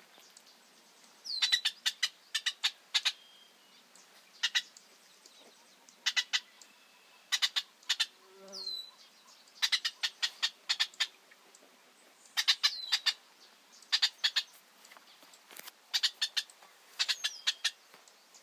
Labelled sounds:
Virginia Rail (Rallus limicola)
- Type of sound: call